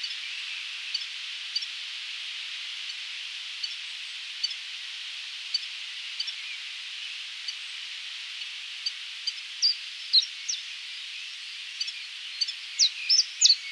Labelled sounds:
Mountain Chiffchaff (Phylloscopus sindianus)
- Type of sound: song